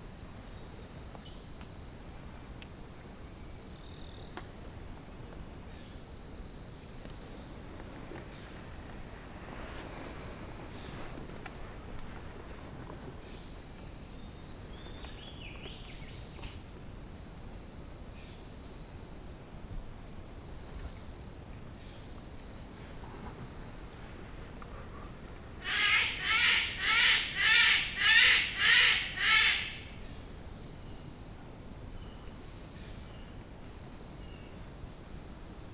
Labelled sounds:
Western Parotia (Parotia sefilata)
- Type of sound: call